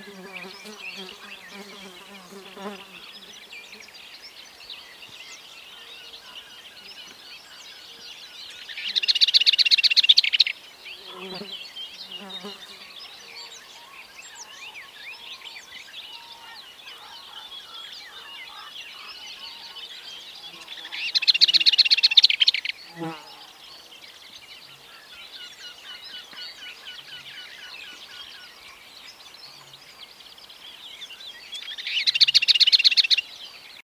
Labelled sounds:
Lesser Whitethroat (Curruca curruca)
- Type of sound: song